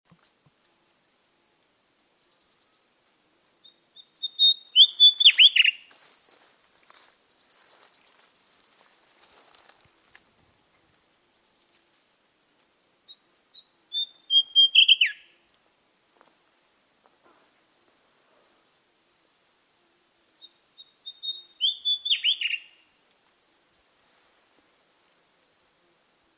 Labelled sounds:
Grey-bellied Tesia (Tesia cyaniventer)
- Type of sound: song
- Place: Below Bompu Camp Eagles Nest at 1600 m, India
- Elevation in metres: 2700
- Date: 2013-04-07 16:30